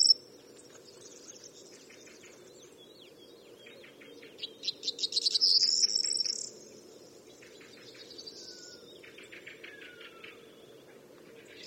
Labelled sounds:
Corn Bunting (Emberiza calandra)
- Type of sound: song